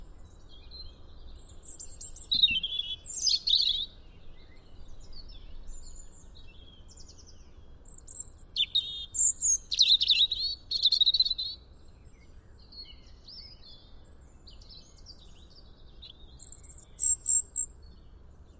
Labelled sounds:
European Robin (Erithacus rubecula)
- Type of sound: song
- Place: F44 - LA-CHAPELLE-SUR-ERDRE, center, France
- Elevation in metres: 30
- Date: 2016-01-01 07:00
- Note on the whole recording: wildtronics, duet